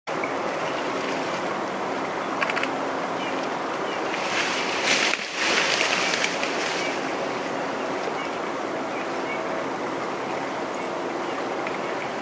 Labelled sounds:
Eurasian Bullfinch (Pyrrhula pyrrhula)
- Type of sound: call
- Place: Garmisch-Partenkirchen (near Murnau am Staffelsee), Oberbayern, Bayern, Germany
- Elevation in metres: 650
- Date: 2017-11-23 09:30